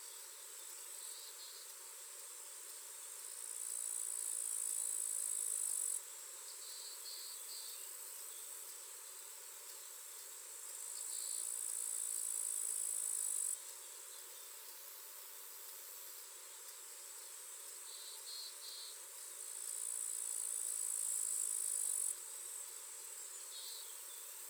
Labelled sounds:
Willow Tit (Poecile montanus)
- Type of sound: call
- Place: Bobingen / Schwettinger -in Bayern, Germany
- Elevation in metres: 516
- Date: 2018-07-19